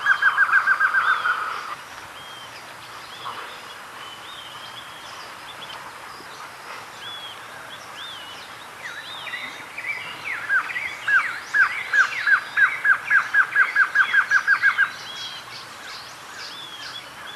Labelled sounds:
Glossy Antshrike (Sakesphorus luctuosus)
- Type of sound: song